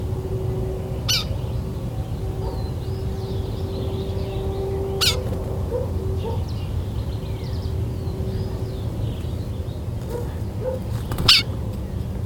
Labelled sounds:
Yellow-billed Cardinal (Paroaria capitata)
- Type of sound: call
- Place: Victoria, Entre Ríos, Argentina
- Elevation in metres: 10
- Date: 2018-10-15 08:30
- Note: Zona de islas de Victoria - Parana Viejo / San Marquitos